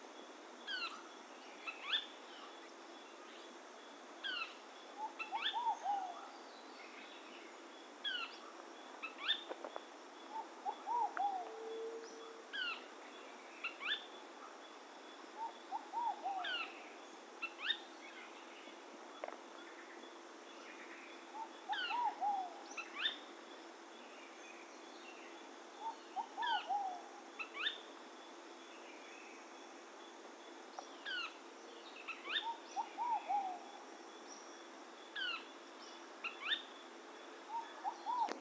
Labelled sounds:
Plain-crowned Spinetail (Synallaxis gujanensis)
- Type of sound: song